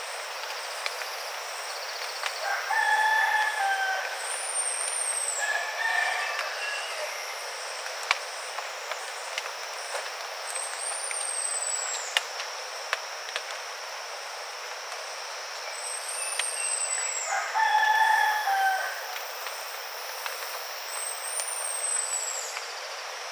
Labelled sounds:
Bicol Ground Warbler (Robsonius sorsogonensis)
- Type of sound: song